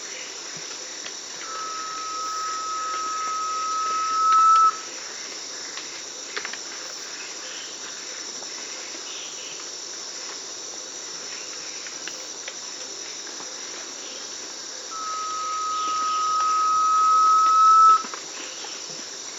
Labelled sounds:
Black-crowned Pitta (Erythropitta ussheri)
- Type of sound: song